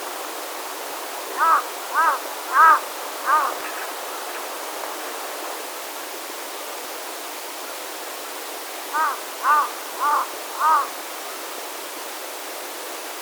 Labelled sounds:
Large-billed Crow (Corvus macrorhynchos)
- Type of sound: call, flight call
- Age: adult
- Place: Dirang, India
- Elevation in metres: 2900
- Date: 2024-02-17 09:00